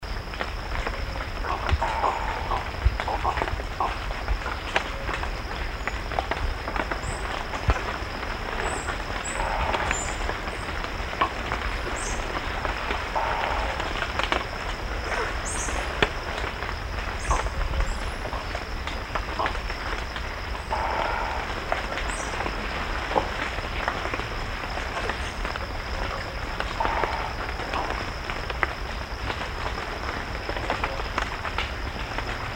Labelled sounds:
Greater Ani (Crotophaga major)
- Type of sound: call
- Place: Finca La Pradera, Parroquia Remolinos, Municipio Puerto Lopez, Meta, Colombia
- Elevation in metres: 400
- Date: 2000-04-17